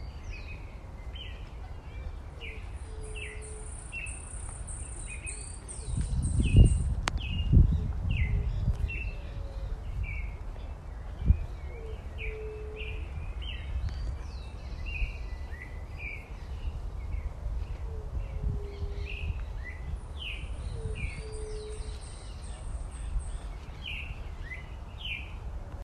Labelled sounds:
White-tipped Dove (Leptotila verreauxi)